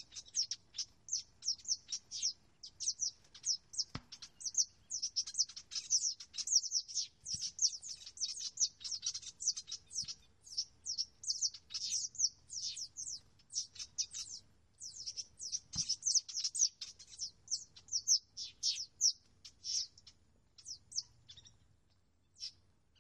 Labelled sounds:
Black-headed Weaver (Ploceus melanocephalus)